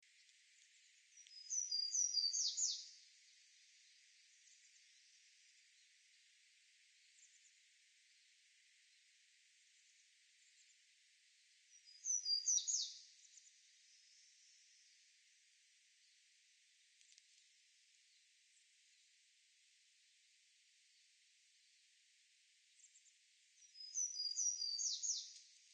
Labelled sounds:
Townsend's Warbler (Setophaga townsendi)
- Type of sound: song
- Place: Observatory Hill, Victoria, BC, Canada
- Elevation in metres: 180
- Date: 2013-04-23 09:55